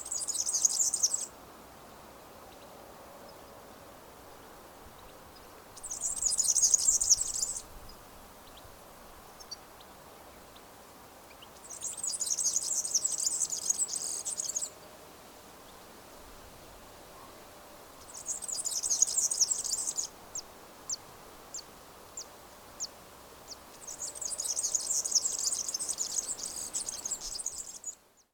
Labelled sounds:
European Serin (Serinus serinus)
- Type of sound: song